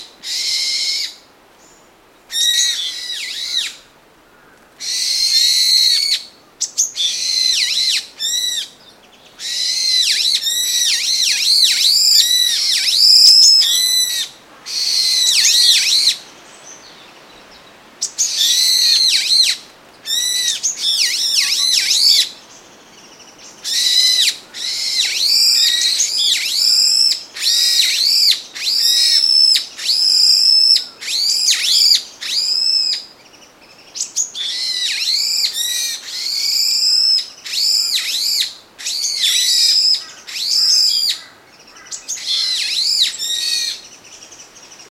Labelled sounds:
Brown-eared Bulbul (Hypsipetes amaurotis)
- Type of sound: call
- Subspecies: amaurotis
- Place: Jeolmul Natural Recreation Forest, Jeju-do, South Korea
- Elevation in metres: 550
- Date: 2016-08-29 08:30